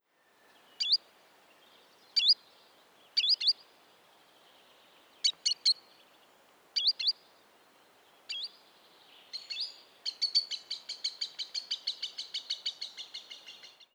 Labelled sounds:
Green Sandpiper (Tringa ochropus)
- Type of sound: alarm call, call
- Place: Aesoo, Tori Parish, Pärnu County, Estonia
- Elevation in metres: 40
- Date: 2022-05-23 09:00